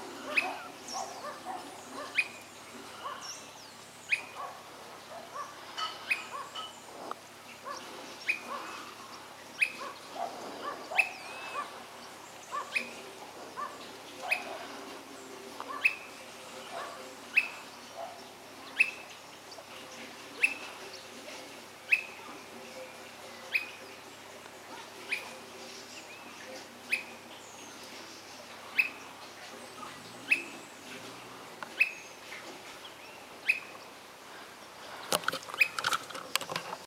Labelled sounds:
Brown-crested Flycatcher (Myiarchus tyrannulus)